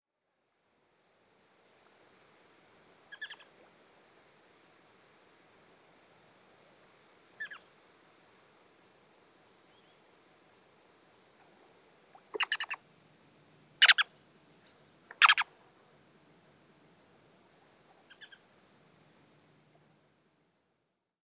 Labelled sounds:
Ruddy Turnstone (Arenaria interpres)
- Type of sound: call, flight call
- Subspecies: interpres
- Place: Jiuduansha Wetland National Nature Reserve, Shanghai, China
- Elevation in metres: 0
- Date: 2023-09-08 12:11